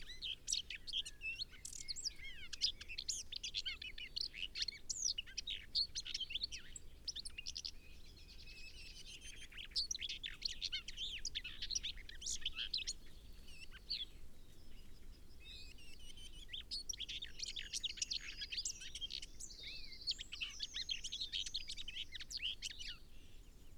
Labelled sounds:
Common Whitethroat (Curruca communis)
- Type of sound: song